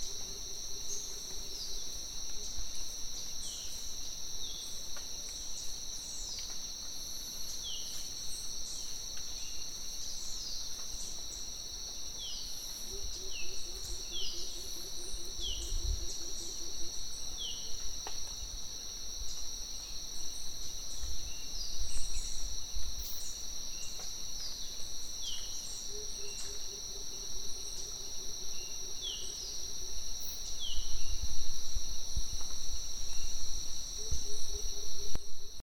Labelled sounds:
White-mantled Barbet (Capito hypoleucus)
- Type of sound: song